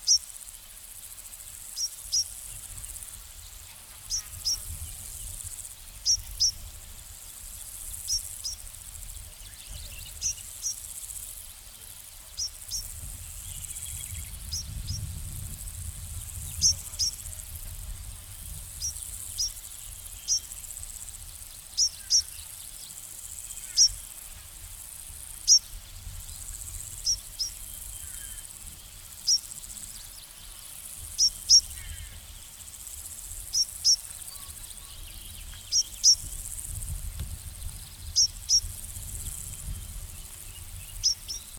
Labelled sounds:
Chinese Beautiful Rosefinch (Carpodacus davidianus)
- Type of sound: call